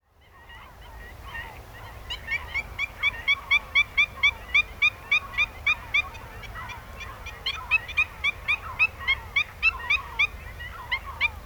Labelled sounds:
Black-winged Stilt (Himantopus himantopus)
- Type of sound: call
- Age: adult
- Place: Pla d'Urgell (near Vila-sana), Lleida, Catalunya, Spain
- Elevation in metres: 240
- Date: 2021-04-02 07:30
- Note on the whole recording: Aguait Vila-sana del Estany d'Ivars-Vila-sana. Amanecer. Grabadora Olympus Ls p4 sin micrófono externo ni parábola. Se puede escuchar de fondo gaviotas y ruiseñor bastardo